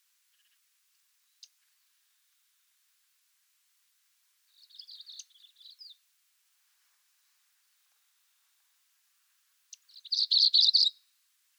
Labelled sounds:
Black-throated Grey Warbler (Setophaga nigrescens)